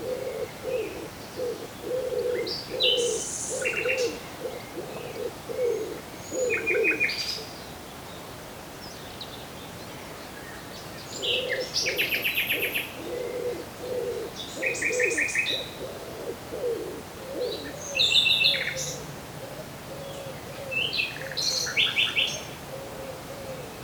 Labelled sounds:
Common Wood Pigeon (Columba palumbus)
- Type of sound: song
- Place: Vila Nova de Cacela (near Tavira), Vila Real de Santo António, Faro, Portugal
- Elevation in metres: 0
- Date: 2019-05-04 19:58
- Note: Equipment: Zoom H1n. Editing: (Audacity) High-pass filter, sound normalized to -3db